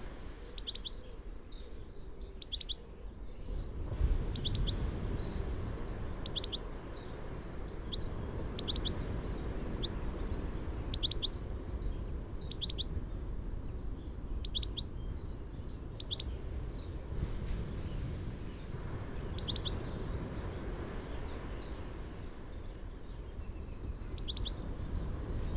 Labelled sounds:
European Goldfinch (Carduelis carduelis)